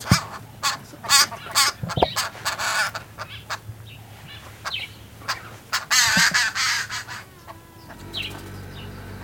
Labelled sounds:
Bare-cheeked Babbler (Turdoides gymnogenys)
- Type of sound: song
- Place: Gae-Aos, Kunene Region, Namibia
- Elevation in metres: 460
- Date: 2023-10-13 11:00